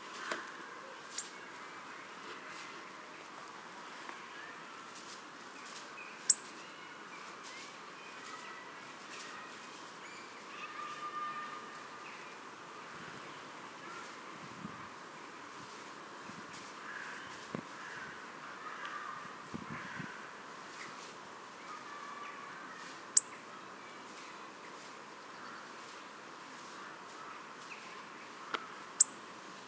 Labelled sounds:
Hawfinch (Coccothraustes coccothraustes)
- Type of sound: call